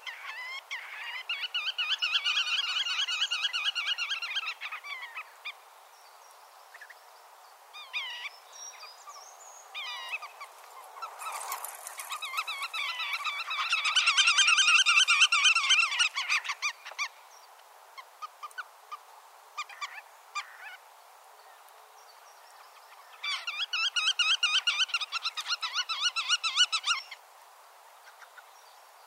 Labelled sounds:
Black-tailed Godwit (Limosa limosa)